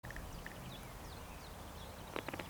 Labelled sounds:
Common Chiffchaff (Phylloscopus collybita)
- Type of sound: call
- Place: Rapino, Provincia di Chieti, Abruzzo, Italy
- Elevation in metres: 800
- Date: 2017-05-02 13:30
- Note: in a wood